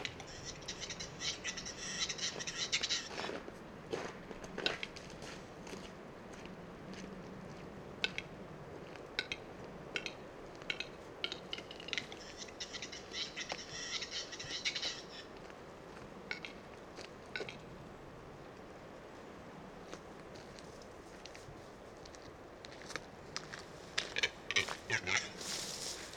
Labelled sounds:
Western Capercaillie (Tetrao urogallus)
- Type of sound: song